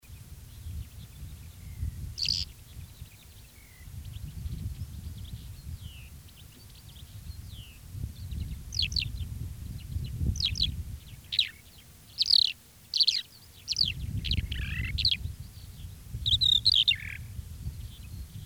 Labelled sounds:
Calandra Lark (Melanocorypha calandra)
- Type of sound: song
- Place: 2.8 km E of Ermita de San Frutos, Hoces del Duratón, Castilla y León, Spain
- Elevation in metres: 1034
- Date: 2014-04-08 19:34
- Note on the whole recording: At edge of green field on dry open plateau with rocks and low herbs. Song includes imitations (Greater Short-toed Lark, Linnet, Skylark?)